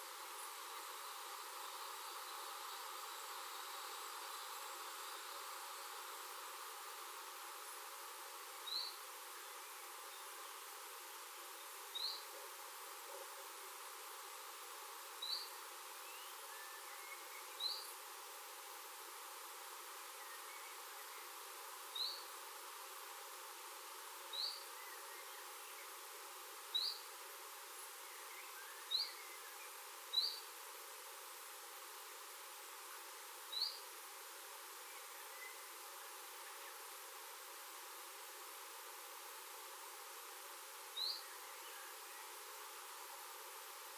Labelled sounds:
Common Chiffchaff (Phylloscopus collybita)
- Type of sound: call